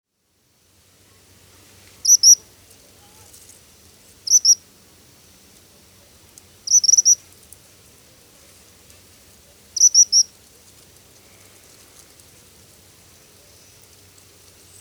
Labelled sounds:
Tropical Kingbird (Tyrannus melancholicus)
- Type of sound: song, subsong
- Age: adult
- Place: Queimados, Rio de Janeiro, Brazil
- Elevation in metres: 60
- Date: 2020-08-18 10:49
- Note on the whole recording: 2 indiv.; Vento moderado na folhagem seca